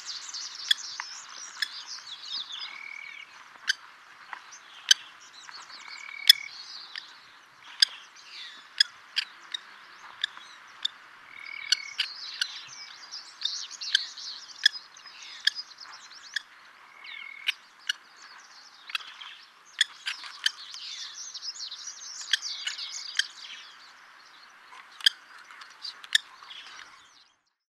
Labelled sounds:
Greater Kestrel (Falco rupicoloides)
- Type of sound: call